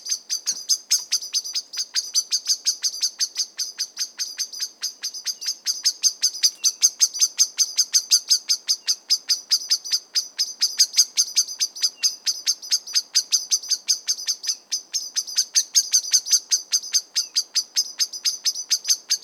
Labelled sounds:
Common Blackbird (Turdus merula)